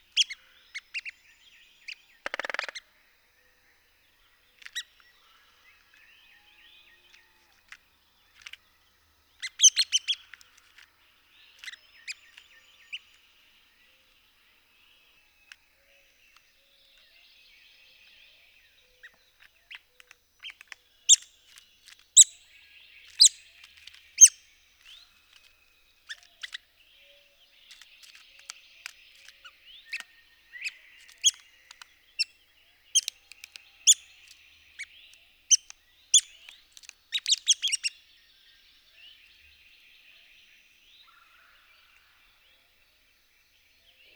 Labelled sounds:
Red-cockaded Woodpecker (Leuconotopicus borealis)